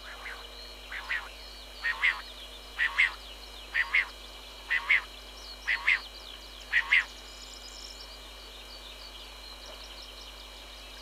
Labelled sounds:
Common Quail (Coturnix coturnix)
- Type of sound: song